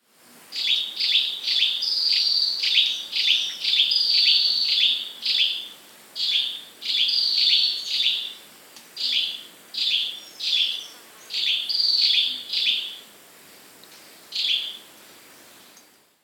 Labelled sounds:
Dark-necked Tailorbird (Orthotomus atrogularis)
- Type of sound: duet, song
- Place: Lower Kinabatangan River, Sabah, Borneo, Malaysia
- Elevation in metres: 20
- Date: 2015-07-22 08:00